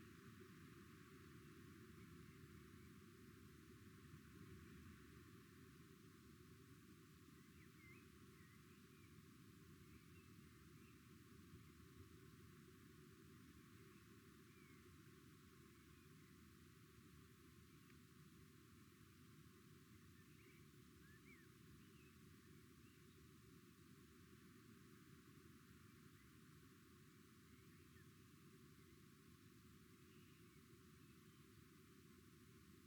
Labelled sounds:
Common Blackbird (Turdus merula)
- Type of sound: dawn song